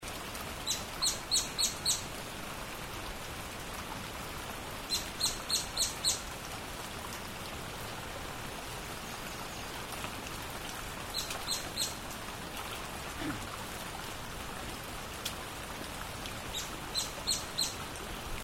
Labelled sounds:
Streak-capped Treehunter (Thripadectes virgaticeps)
- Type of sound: song
- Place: Montezuma Peak Road, Pueblo Rico, Risaralda, W Andes - Tatama National Park, Colombia
- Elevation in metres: 1250
- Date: 2012-05-04 07:00